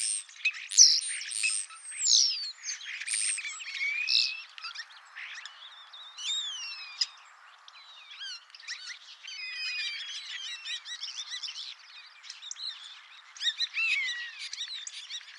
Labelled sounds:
Common Starling (Sturnus vulgaris)